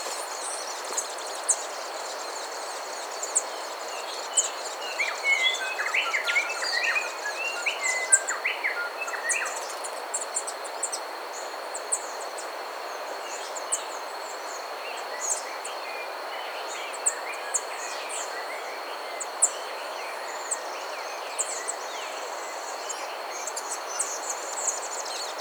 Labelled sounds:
Saffron-crowned Tanager (Tangara xanthocephala)
- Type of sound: call
- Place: Ukuku Rural Lodge, Juntas, Ibague, Tolima, Colombia @ (4.5585, -75.3275), Colombia
- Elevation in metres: 1900
- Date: 2020-02-15 09:00